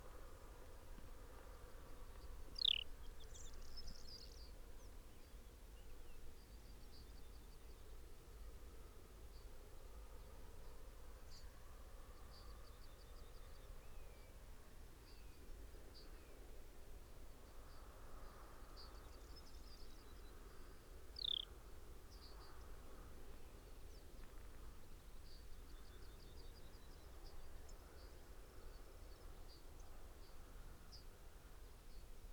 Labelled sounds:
Eurasian Skylark (Alauda arvensis)
- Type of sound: call, flight call
- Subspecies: arvensis
- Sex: male
- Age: adult
- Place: Ryedale District (near Helperthorpe), North Yorkshire, England, United Kingdom
- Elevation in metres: 90
- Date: 2021-07-20 06:36
- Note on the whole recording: Skylark call ... trill ... dpa 4060s in parabolic to MixPre3 ... not edited ... background noise